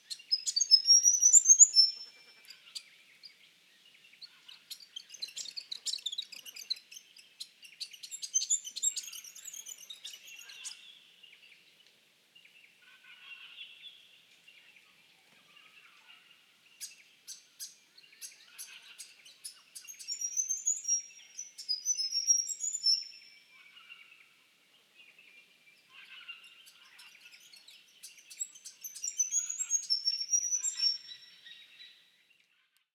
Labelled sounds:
Grey Fantail (Rhipidura albiscapa)